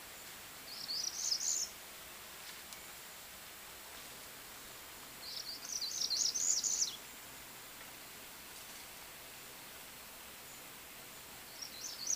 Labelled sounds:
Northern Parula (Setophaga americana)